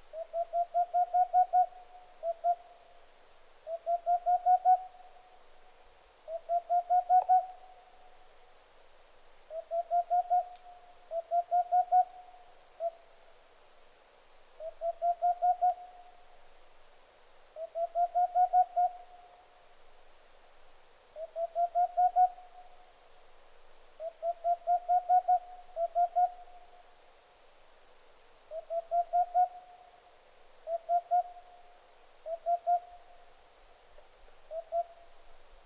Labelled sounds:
Boreal Owl (Aegolius funereus)
- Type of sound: song